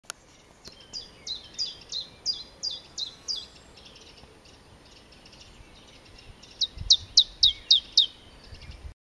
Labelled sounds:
Iberian Chiffchaff (Phylloscopus ibericus)
- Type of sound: song
- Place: Vay, Loire-Atlantique, Pays de la Loire, France
- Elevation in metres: 30
- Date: 2018-04-26 10:30